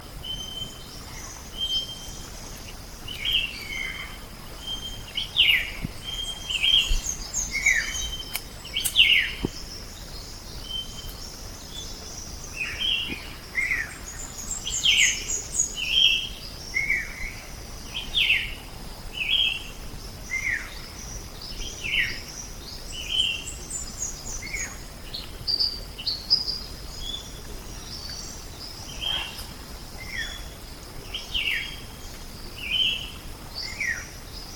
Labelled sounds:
Black-faced Monarch (Monarcha melanopsis)
- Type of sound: song
- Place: Mt Glorious, Australia
- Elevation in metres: 200
- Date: 2010-01-01 09:45